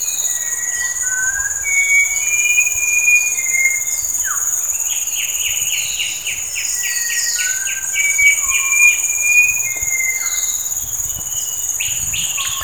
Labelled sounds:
Rufous-crowned Babbler (Malacopteron magnum)
- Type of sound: song
- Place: Johor (near Mersing), Johor, Malaysia
- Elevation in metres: 0
- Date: 2017-08-19 08:32